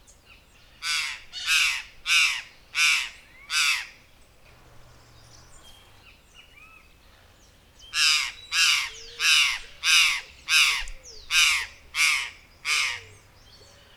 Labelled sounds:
Curl-crested Jay (Cyanocorax cristatellus)
- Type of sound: call
- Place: Anhembi, São Paulo, Brazil
- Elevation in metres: 550
- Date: 2019-09-09 16:00